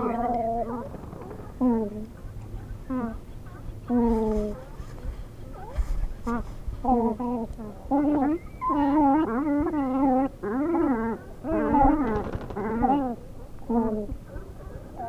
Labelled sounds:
Pelagic Cormorant (Urile pelagicus)
- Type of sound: call